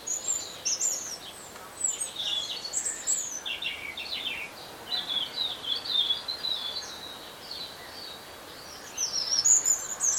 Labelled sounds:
European Robin (Erithacus rubecula)
- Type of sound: song